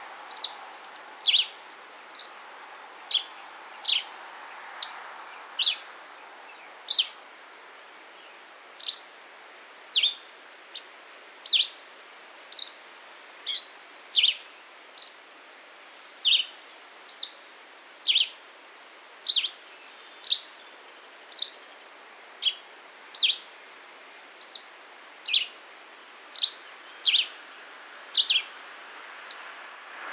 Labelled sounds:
Yellow-green Vireo (Vireo flavoviridis)
- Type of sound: song